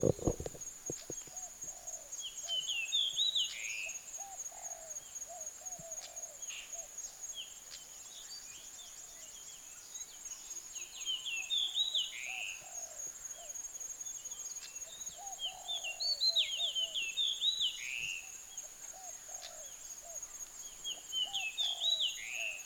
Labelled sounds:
Pied Bush Chat (Saxicola caprata)
- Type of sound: song
- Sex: female
- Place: Tmatboey Ibis Roosting Aeea, Cambodia
- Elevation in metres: 60
- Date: 2023-12-17 09:00
- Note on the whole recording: Recorded with my ZOOM H5 Handy Recorder and High Pass Filter applied with Audacity. Female follow male to the next tree and she is singing from the bottom branch but the male in the top of the tree is not interested. He takes off again and the female follow the male again Same female as in recording: XC856054